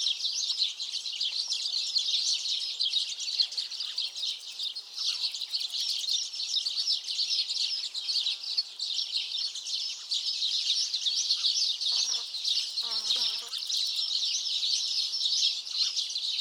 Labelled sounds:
Spanish Sparrow (Passer hispaniolensis)